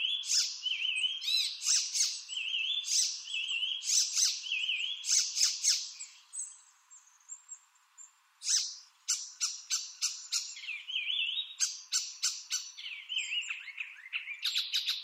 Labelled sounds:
Icterine Warbler (Hippolais icterina)
- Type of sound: song